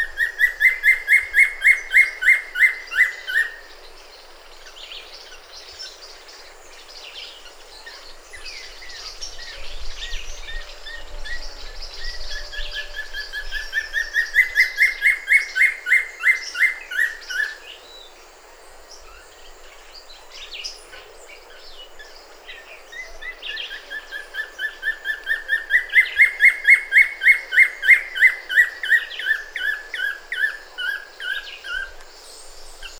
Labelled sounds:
Buff-throated Woodcreeper (Xiphorhynchus guttatus)
- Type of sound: canto